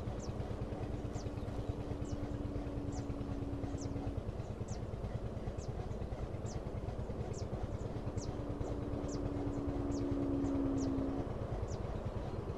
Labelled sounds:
Common Buttonquail (Turnix sylvaticus)
- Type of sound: song